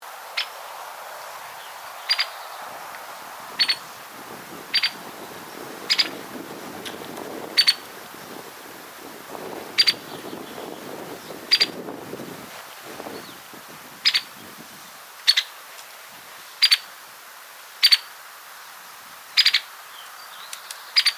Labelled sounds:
White-headed Woodpecker (Leuconotopicus albolarvatus)
- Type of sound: call
- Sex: male
- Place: Mount Tallac Trail, El Dorado County, California, United States
- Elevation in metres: 2100
- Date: 2017-06-30 17:30
- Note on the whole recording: About 20'away in a Jeffrey pine near a dead stump with cavities that might have contained its nest. Pecking at a branch and preening. Same individual as XC378271. Amplified and high pass filter with Audacity